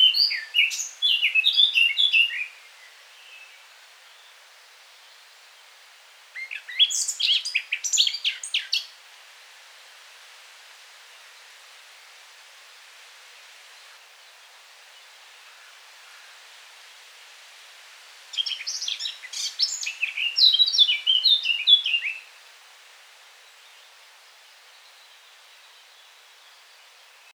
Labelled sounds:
Eurasian Blackcap (Sylvia atricapilla)
- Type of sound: song